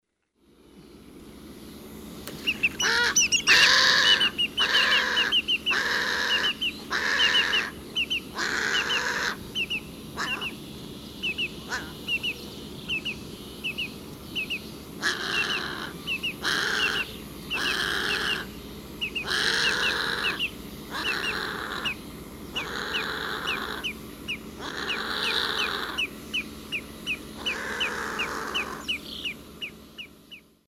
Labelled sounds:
Yellow-crowned Night Heron (Nyctanassa violacea)
- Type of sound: alarm call
- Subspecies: caliginis
- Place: Manabí: Pedernales, Ecuador
- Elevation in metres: 30